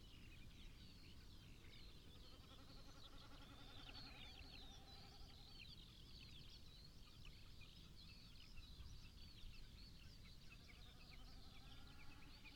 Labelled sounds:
Common Snipe (Gallinago gallinago)